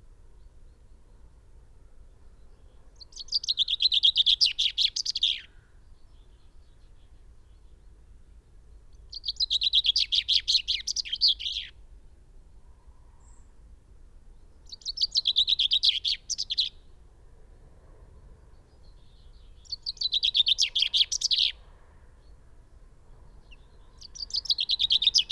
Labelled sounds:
Common Chaffinch (Fringilla coelebs)
- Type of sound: song